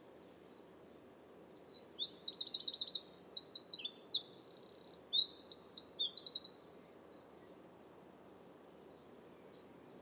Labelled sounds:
Eurasian Wren (Troglodytes troglodytes)
- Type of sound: song